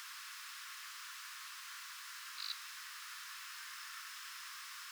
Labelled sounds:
Woodchat Shrike (Lanius senator)
- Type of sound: flight call, nocturnal flight call
- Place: Aljarafe (near Sanlúcar la Mayor), Sevilla, Andalucía, Spain
- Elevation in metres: 140
- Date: 2023-07-25 03:30
- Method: in the hand